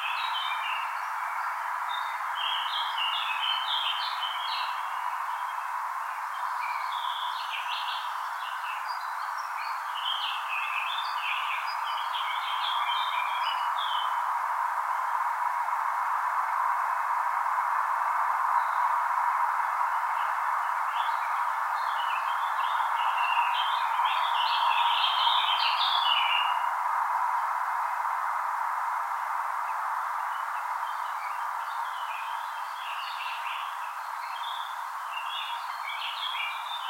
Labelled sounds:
Eurasian Blackcap (Sylvia atricapilla)
- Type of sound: song